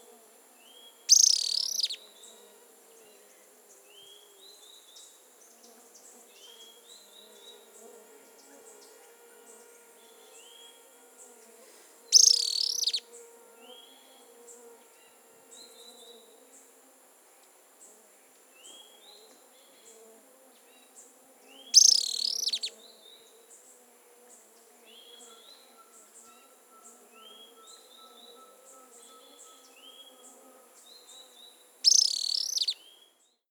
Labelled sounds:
Ecuadorian Tyrannulet (Phylloscartes gualaquizae)
- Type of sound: song
- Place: Reserva Natural La Isla Escondida, Orito, Putumayo, Colombia
- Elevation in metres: 850
- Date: 2019-01-01 16:30